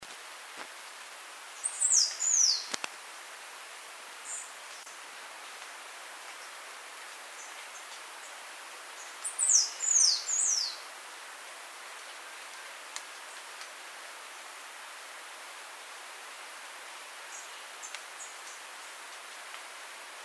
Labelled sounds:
Yellow-throated Tanager (Iridosornis analis)
- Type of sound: call
- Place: Camp Runamok, Bosque de Proteccion Alto Mayo, San Martin, Peru
- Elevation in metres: 1700
- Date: 2002-07-14 09:30
- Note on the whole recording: Natural vocalizations (the loud 'tsew-SEEW') from a pair that were part of a mid-story mixed-species flock in tall humid subtropical forest